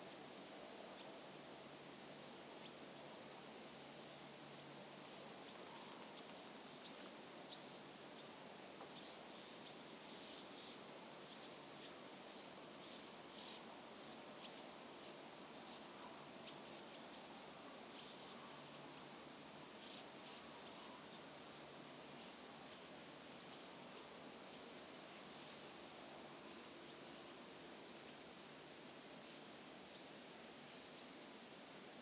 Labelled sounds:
Sand Martin (Riparia riparia)
- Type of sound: call, flight call, nocturnal flight call
- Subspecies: riparia
- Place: Knott End-on-Sea, Fylde, Lancashire, England, United Kingdom
- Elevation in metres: 0
- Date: 2019-04-20 02:11